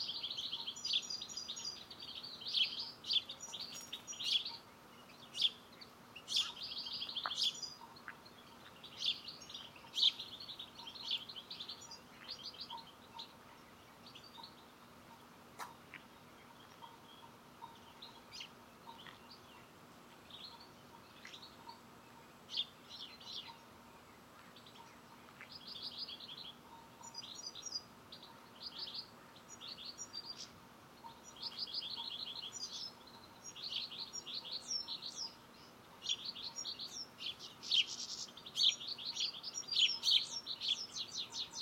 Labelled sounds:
House Sparrow (Passer domesticus)